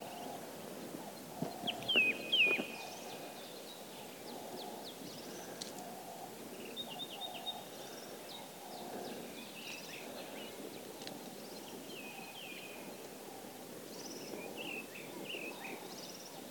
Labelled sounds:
Grey Tit (Melaniparus afer)
- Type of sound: call
- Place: Chickwera farm, Cradock, Eastern Cape, South Africa
- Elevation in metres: 1500
- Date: 2018-02-13 08:00